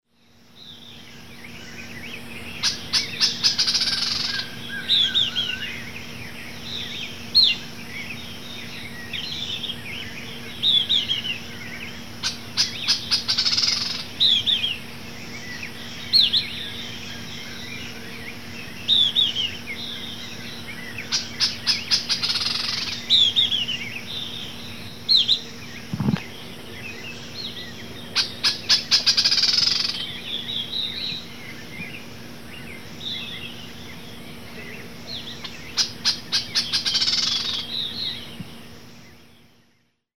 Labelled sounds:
Rufous-necked Foliage-gleaner (Syndactyla ruficollis)
- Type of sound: song
- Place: Loja: 6 km N of Macará, Ecuador
- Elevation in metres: 650
- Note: Moore et al. 2013: Bird Sounds of Ecuador DVD At dawn; edited